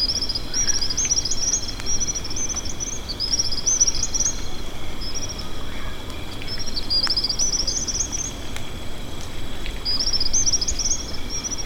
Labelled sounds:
Tropical Kingbird (Tyrannus melancholicus)
- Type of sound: dawn song